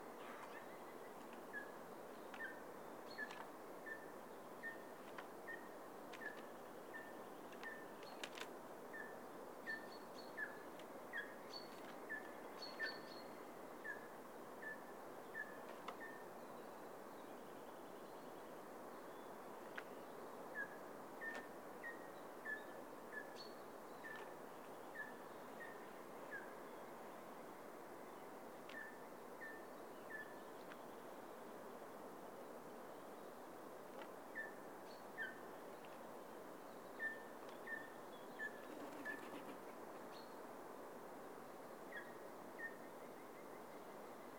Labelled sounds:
Eurasian Jay (Garrulus glandarius)
- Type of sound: imitation
- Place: Arrondissement d'Oloron-Sainte-Marie (near Laruns), Pyrénées-Atlantiques, Nouvelle-Aquitaine, France
- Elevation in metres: 1207
- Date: 2022-04-17 08:30
- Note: Bird heard in a fir forest during an 18-hour recording session